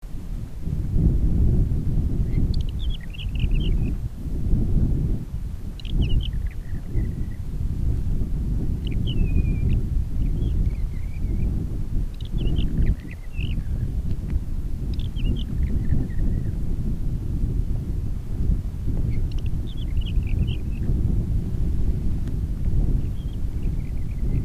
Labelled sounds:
Red-rumped Wheatear (Oenanthe moesta)
- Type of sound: song
- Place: Boumalne du Dades, Morocco
- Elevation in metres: 1600
- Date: 2013-02-01 15:30